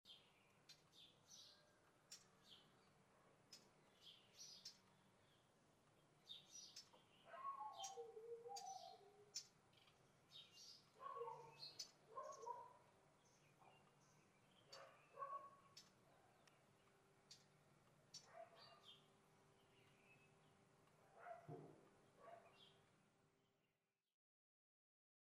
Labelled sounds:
Lesser Whitethroat (Curruca curruca)
- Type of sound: call
- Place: Clement Town, Dehradun, Uttarakhand, India
- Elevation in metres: 600
- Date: 2018-11-07 07:30
- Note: Recording edited to remove hiss. Suburban garden with medium-sized trees and some shrubs. Bird was foraging in shrubs. Cool morning